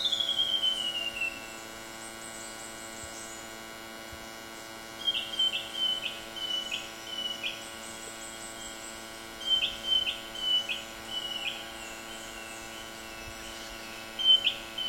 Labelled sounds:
White-eared Tailorbird (Orthotomus cinereiceps)
- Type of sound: song